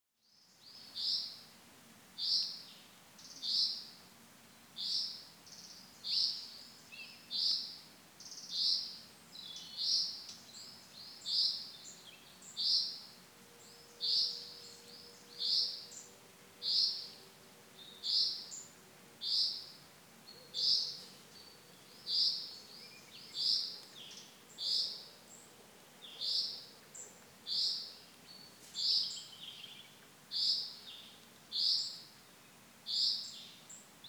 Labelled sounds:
Common Chaffinch (Fringilla coelebs)
- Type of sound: call, song
- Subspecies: transcaspia
- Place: Makarud, Mazandaran Province, Iran
- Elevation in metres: 1300
- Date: 2022-04-19 09:30
- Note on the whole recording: m10 + internal mics (left side converted to mono)